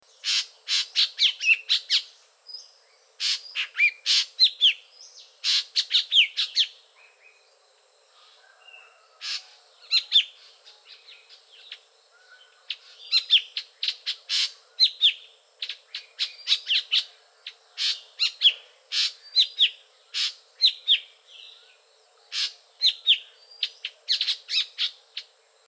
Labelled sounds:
Black Drongo (Dicrurus macrocercus)
- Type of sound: call, song
- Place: Aldona, North Goa, Goa, India
- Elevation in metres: 0
- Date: 2012-10-18 19:22